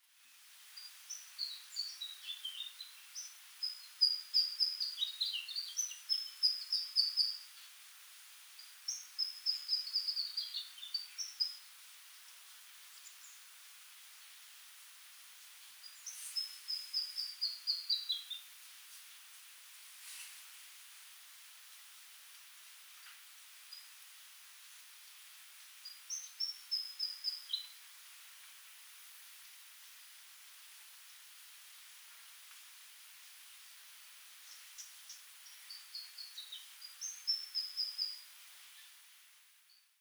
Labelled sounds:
Olive Sunbird (Cyanomitra olivacea)
- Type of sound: song
- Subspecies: changamwensis
- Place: Diani Beach, Kwale County, Kenya
- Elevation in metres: 10
- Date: 2020-01-27 07:45